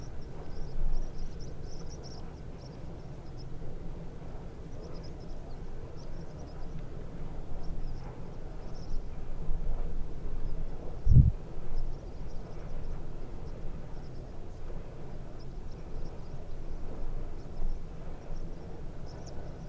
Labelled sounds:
Grey-crowned Rosy Finch (Leucosticte tephrocotis)
- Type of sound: call, flight call
- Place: Kevin Rim, Toole County, Montana, United States
- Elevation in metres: 1200
- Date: 2014-12-04 08:45